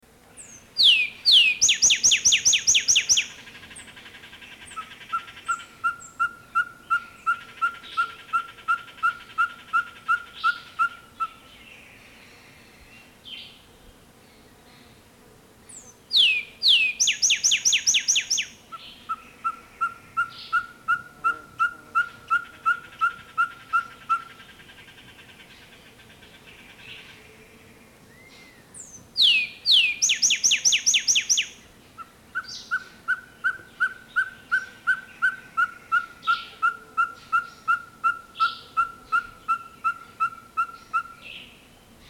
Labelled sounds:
Green-backed Sparrow (Arremonops chloronotus)
- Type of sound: song
- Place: Vigía Chico Road, Quintana Roo, Mexico
- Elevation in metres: 35
- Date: 2006-05-03 8:00